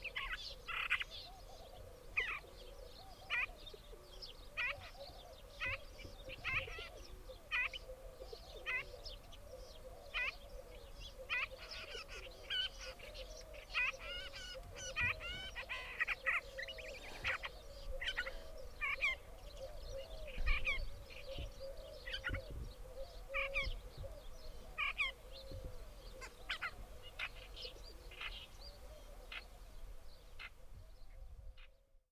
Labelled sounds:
Basra Reed Warbler (Acrocephalus griseldis)
- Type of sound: song